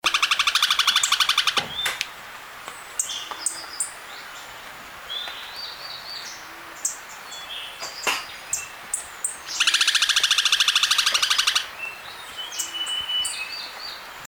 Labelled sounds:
Zeledon's Antbird (Percnostola zeledoni)
- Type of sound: call
- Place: Tandayapa Bird Lodge, Pichincha, Ecuador
- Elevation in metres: 1800
- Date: 2017-11-17 06:00